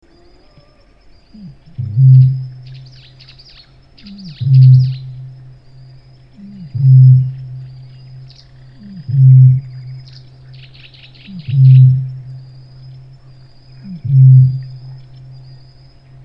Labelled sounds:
Eurasian Bittern (Botaurus stellaris)
- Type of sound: song
- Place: Ylä-Vehkajärvi, Sysmä, Finland
- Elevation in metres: 80
- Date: 1984-06-30